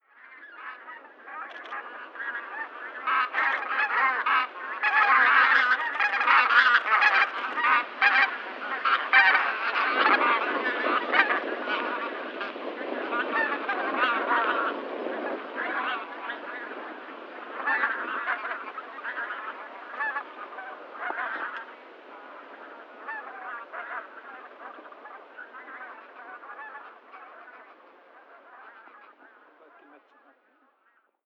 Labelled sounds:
Taiga Bean Goose (Anser fabalis)
- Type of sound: flight call
- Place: Kirkkojärvi, Hamina, Kymenlaakso, Finland
- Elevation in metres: 0
- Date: 2017-04-15 11:26